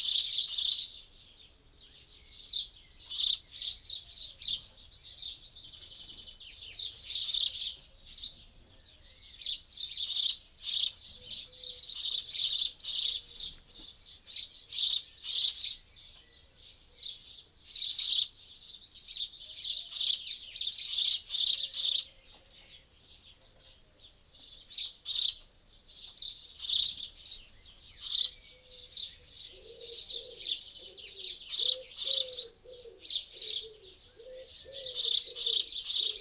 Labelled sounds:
House Sparrow (Passer domesticus)
- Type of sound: call